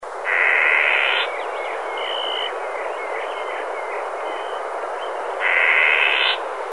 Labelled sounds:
Rufous-capped Antshrike (Thamnophilus ruficapillus)
- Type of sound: song
- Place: Entre Rios, Paraiso del Tordo, Tarija, Bolivia
- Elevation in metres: 1150
- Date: 2005-02-22 18:50